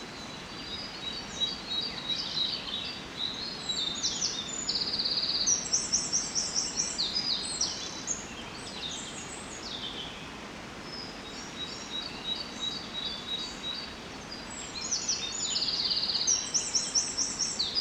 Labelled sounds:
Eurasian Wren (Troglodytes troglodytes)
- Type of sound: song